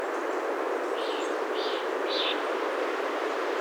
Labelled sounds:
Corsican Nuthatch (Sitta whiteheadi)
- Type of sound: alarm call
- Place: Asco, Haute-Corse, Corse, France
- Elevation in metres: 1400
- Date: 2021-02-27 13:30